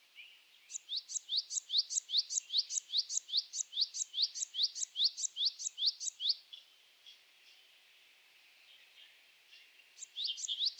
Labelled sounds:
Great Tit (Parus major)
- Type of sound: song